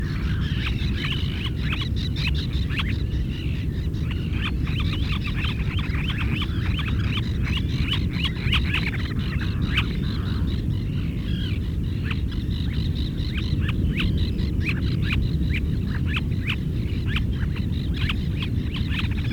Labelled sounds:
Semipalmated Plover (Charadrius semipalmatus)
- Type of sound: call
- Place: Chatham, Barnstable County, Massachusetts, United States
- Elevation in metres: 0
- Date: 2001-08-16